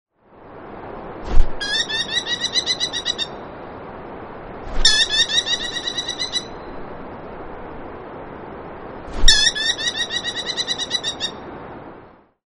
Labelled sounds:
Merlin (Falco columbarius)
- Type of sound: Call
- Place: Toe of the Kanikula Glacier, United States
- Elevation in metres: 352
- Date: 2012-05-23
- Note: Part of a series of 15 swoops at the microphone, all but the last accompanied by a call